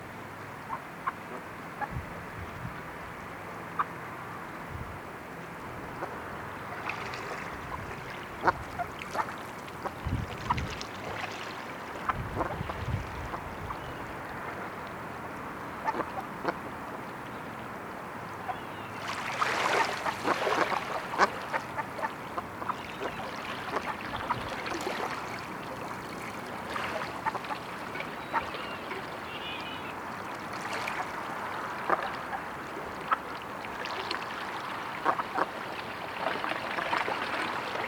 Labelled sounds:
Brant Goose (Branta bernicla)
- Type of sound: call, flight call
- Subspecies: hrota
- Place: Malahide, Fingal, County Dublin, Ireland
- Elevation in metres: 0
- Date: 2017-01-24 10:30
- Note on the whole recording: ssp. hrota, calls of 7 birds feeding in shallow water at close distance, calls getting more agitated almost like in display fashion, then 3 birds flying off and giving calls in flight, after that other 4 birds flying off